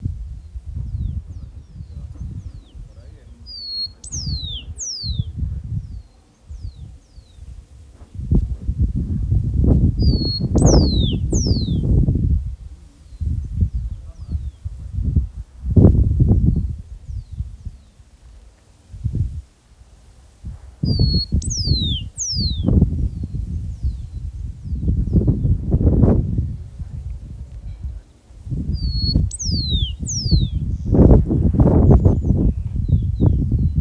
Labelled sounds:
Rufous-collared Sparrow (Zonotrichia capensis)
- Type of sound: song
- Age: adult
- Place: Villamaría, Caldas, Colombia
- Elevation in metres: 3900
- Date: 2022-08-10 11:07
- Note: Recorded with Voice Record Pro on iPhoneSE and normalized to -3dB. Beginning and end trimmed to remove noises by the recordist but otherwise no modifications. Bird was singing from a fence post